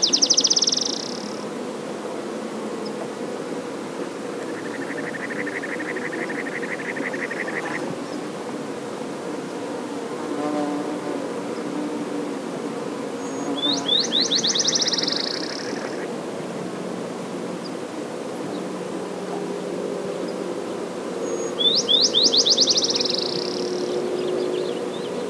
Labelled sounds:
Black-chinned Sparrow (Spizella atrogularis)
- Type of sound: song